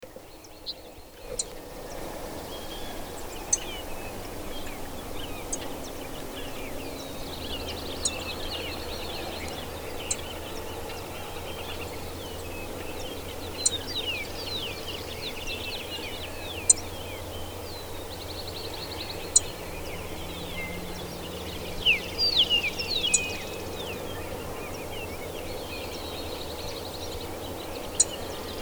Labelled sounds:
Striped Sparrow (Oriturus superciliosus)
- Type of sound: call
- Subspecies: palliatus
- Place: Bajío Largo, Durango, Mexico
- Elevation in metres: 2300
- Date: 2015-04-13 07:03